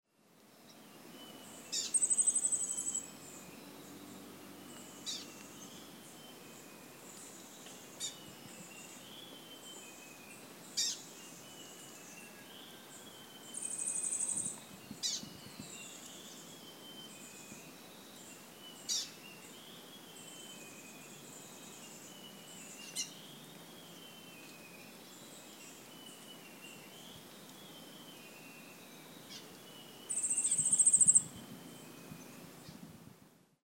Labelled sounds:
Yellow-faced Grassquit (Tiaris olivaceus)
- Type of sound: song
- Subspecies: pusillus
- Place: Maldonado, Carchi, Ecuador
- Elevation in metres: 1900
- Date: 2014-08-22 08:30